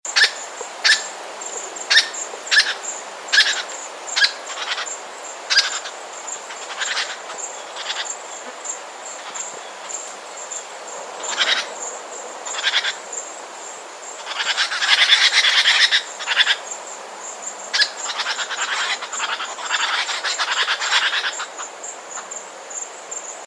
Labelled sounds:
Scaly Babbler (Turdoides squamulata)
- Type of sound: call, song
- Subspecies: squamulata
- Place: Arabuko-Sokoke Forest, Kenya
- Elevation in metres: 60
- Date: 2009-07-02